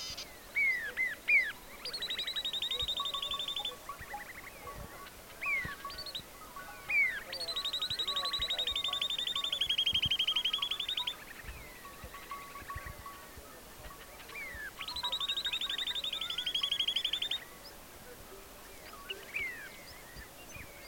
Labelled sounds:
Common Babbler (Argya caudata)
- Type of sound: song